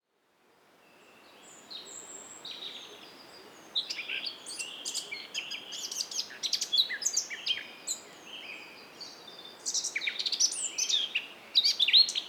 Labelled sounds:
Eurasian Blackcap (Sylvia atricapilla)
- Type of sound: song
- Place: Gmina Marciszów (near Wieściszowice), kamiennogórski, Dolnośląskie, Poland
- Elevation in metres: 550
- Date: 2021-06-04 08:40